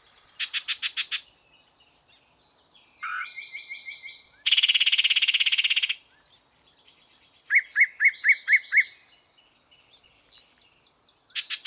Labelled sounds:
Yellow-breasted Chat (Icteria virens)
- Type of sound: song